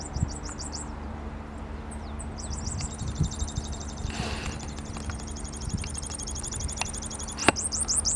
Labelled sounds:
Grassland Yellow Finch (Sicalis luteola)
- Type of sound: alarm call, flight call
- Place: Refugio de Vida Silvestre Pantanos de Villa, Municipalidad Metropolitana de Lima, Peru
- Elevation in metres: 0
- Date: 2020-01-24 12:00